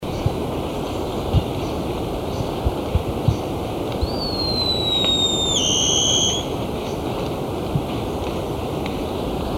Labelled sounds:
Sharpbill (Oxyruncus cristatus)
- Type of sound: song
- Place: Morona-Santiago: w-slope Cord. de Cutucú, Ecuador
- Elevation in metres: 1240
- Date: 2002-08-21 11:15